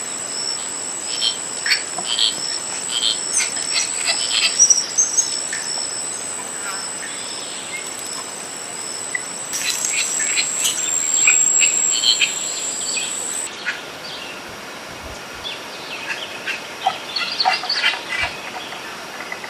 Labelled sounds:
Masked Tityra (Tityra semifasciata)
- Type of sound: song
- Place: Estreito, Maranhão Fazenda Posse, Brazil
- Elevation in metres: 300
- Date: 2019-07-16 9:08